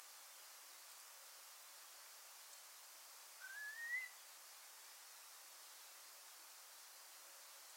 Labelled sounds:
Eurasian Curlew (Numenius arquata)
- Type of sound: nocturnal flight call
- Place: North Norfolk District (near Northrepps), Norfolk, England, United Kingdom
- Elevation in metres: 50
- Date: 2019-08-23 03:30